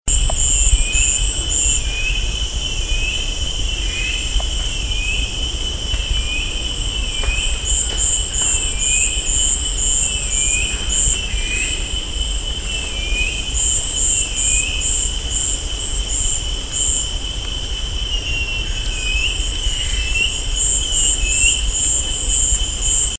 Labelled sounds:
Cinereous Mourner (Laniocera hypopyrra)
- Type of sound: song
- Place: Sucumbios: Palma Roja, Reserva de Producción de Fauna Cuyabeno, 250 m, Ecuador
- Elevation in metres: 250
- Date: 2022-08-17 10:15